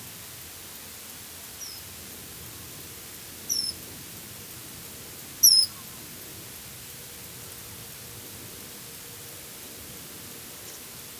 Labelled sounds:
Common Kingfisher (Alcedo atthis)
- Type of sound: flight call, nocturnal flight call
- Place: Parc de Saint-Cloud (near Saint-Cloud), Hauts-de-Seine, Île-de-France, France
- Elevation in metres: 130
- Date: 2019-08-10 00:00